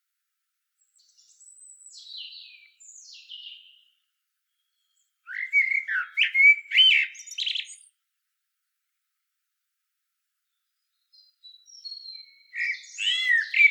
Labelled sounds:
Common Blackbird (Turdus merula)
- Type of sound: song